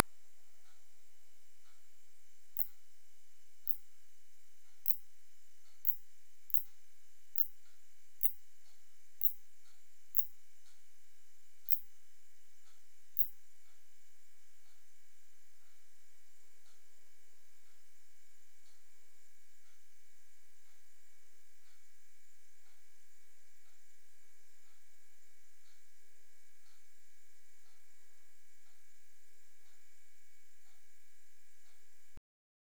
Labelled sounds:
Mediterranean Katydid (Phaneroptera nana)
- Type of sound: ? calling song
- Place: Baden-Württemberg, Heidelberg, 28 vii 2018, coll. Martina Heller, location:, Germany
- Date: 2018-08-01 02:31